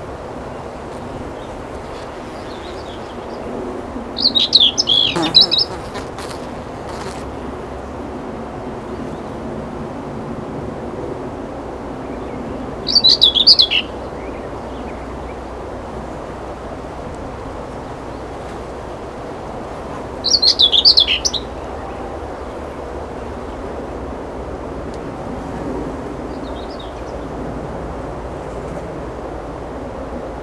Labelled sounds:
Common Whitethroat (Curruca communis)
- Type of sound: song